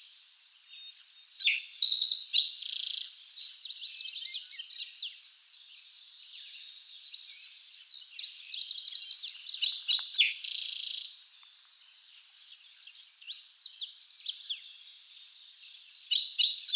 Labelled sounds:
Spotted Towhee (Pipilo maculatus)
- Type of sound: dawn song